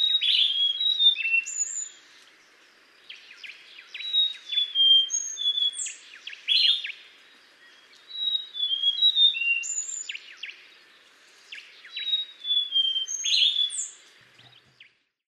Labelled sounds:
Brown Scrub Robin (Cercotrichas signata)
- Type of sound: song